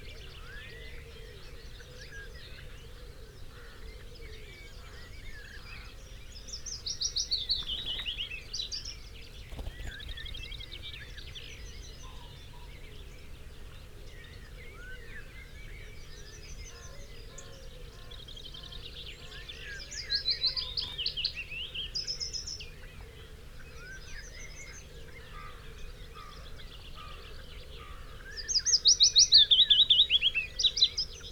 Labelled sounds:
Willow Warbler (Phylloscopus trochilus)
- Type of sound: song